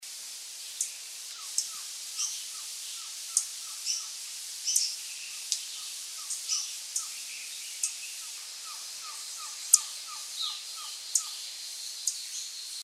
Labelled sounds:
Black Jacobin (Florisuga fusca)
- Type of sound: flight call
- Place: Rio Piavú, Camburi, São Sebastião, São Paulo, Brazil
- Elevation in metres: 25
- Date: 1999-11-01 6:55